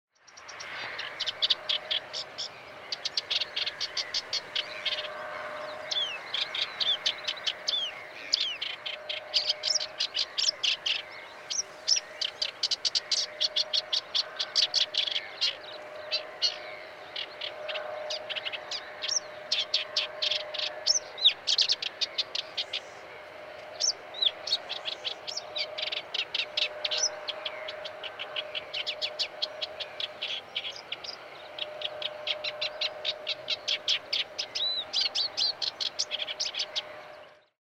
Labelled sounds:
African Reed Warbler (Acrocephalus baeticatus)